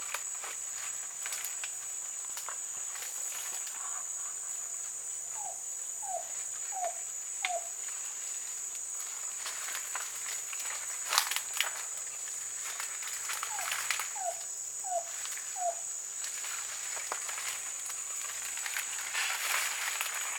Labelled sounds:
White-lored Antpitta (Hylopezus fulviventris)
- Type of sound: song
- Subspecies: fulviventris
- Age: adult
- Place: Pañacocha (near El Retiro), Shushufindi, Sucumbíos, Ecuador
- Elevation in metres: 220
- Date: 2023-06-28 16:15
- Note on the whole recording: Natural vocalizations from single individual in dense undergrowth of woods along Rio Napo